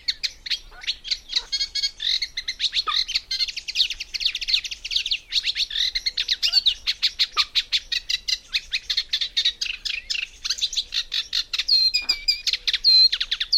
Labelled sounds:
Eurasian Reed Warbler (Acrocephalus scirpaceus)
- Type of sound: song